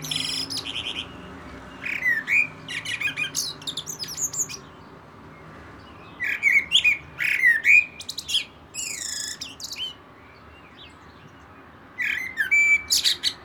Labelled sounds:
Common Blackbird (Turdus merula)
- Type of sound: song